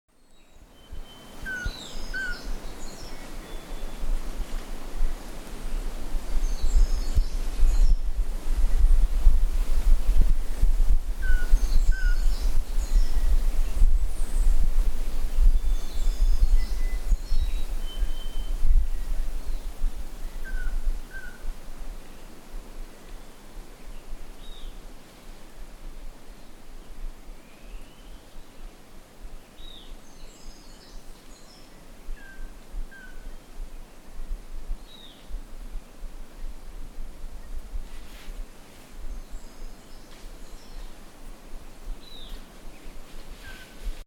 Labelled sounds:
Collared Trogon (Trogon collaris)
- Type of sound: song
- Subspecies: puella
- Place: RN Dipilto-Jalapa--Sendero Las Huellas del Mogoton (arriba del 1600 m), Nueva Segovia, Nicaragua
- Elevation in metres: 1900
- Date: 2016-06-14 07:30
- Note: Bird calling from the subcanopy of ridge top cloud forest